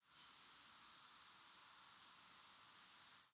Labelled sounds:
Common Firecrest (Regulus ignicapilla)
- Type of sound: song
- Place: Frankfurt am Main, Darmstadt, Hessen, Germany
- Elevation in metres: 190
- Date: 2019-03-22 07:30